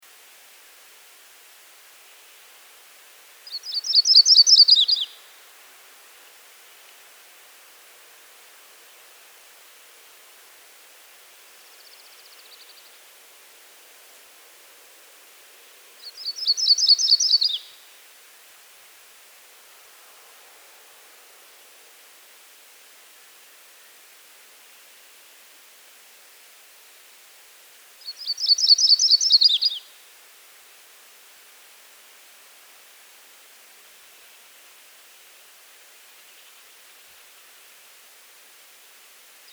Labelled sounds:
Myrtle Warbler (Setophaga coronata)
- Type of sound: song
- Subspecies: hooveri
- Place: Denali Wilderness Within Denali National Park, Denali, Alaska (approx location), United States
- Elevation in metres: 600
- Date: 2015-05-29 14:04